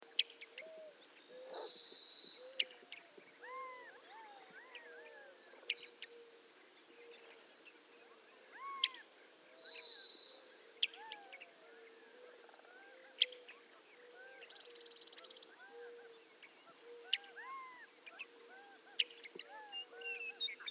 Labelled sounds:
Western Meadowlark (Sturnella neglecta)
- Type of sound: call, song
- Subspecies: neglecta
- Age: adult
- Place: San Simon Cienega, Cochise County, Arizona, United States
- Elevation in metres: 1100
- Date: 2020-03-17 07:08
- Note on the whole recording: calls from a wintering bird; another heard singing in the distance